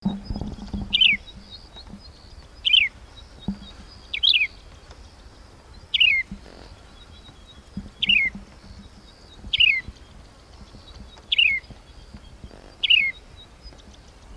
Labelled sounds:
Eastern Clapper Lark (Mirafra fasciolata)
- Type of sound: call
- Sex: male
- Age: adult
- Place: Grassland near Schoongezicht, Jagersfontein rd, Bloemfontein, Free State, South Africa
- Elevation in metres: 1300
- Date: 2020-10-25 07:30